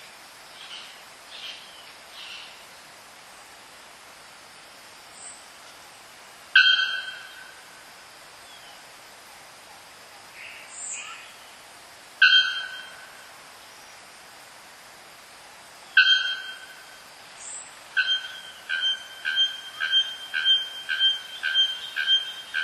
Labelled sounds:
Bare-throated Bellbird (Procnias nudicollis)
- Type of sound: song